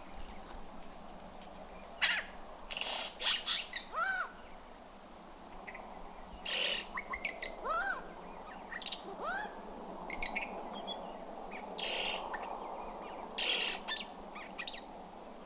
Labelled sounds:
Yellow-rumped Cacique (Cacicus cela)
- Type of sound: song